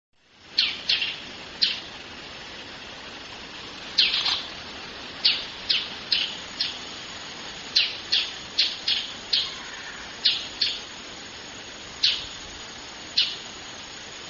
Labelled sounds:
Coraya Wren (Pheugopedius coraya)
- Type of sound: call
- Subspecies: coraya
- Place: Brownsberg, Suriname
- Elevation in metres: 500
- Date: 2006-03-01 07:00